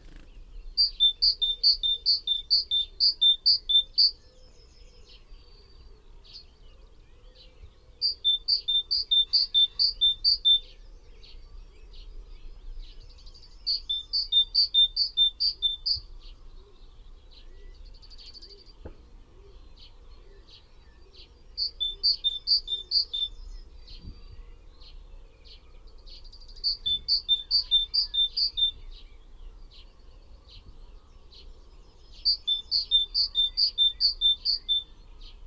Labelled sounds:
Great Tit (Parus major)
- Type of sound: song